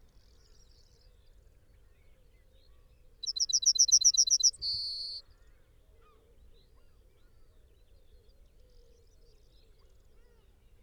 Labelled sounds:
Yellowhammer (Emberiza citrinella)